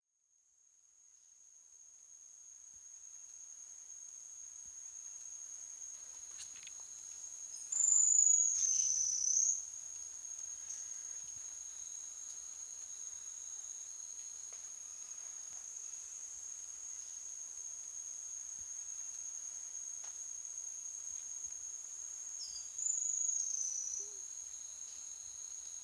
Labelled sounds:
Golden-crowned Spadebill (Platyrinchus coronatus)
- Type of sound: song
- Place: Romeo y Julieta, Cerro Azul, Panamá, Panama
- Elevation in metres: 700
- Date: 2023-12-28 15:09